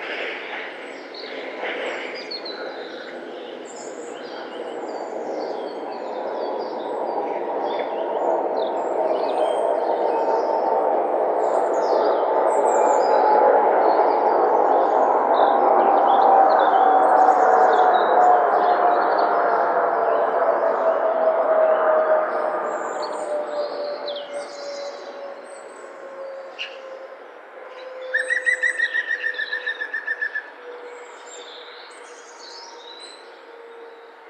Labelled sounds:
European Green Woodpecker (Picus viridis)